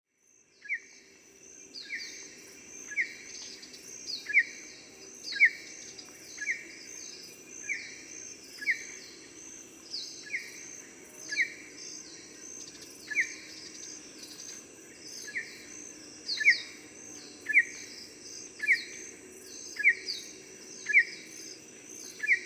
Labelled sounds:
Black-winged Oriole (Oriolus nigripennis)
- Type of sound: song
- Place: Bobiri Butterfly Reserve, Ghana
- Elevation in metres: 220
- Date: 2017-11-11 06:44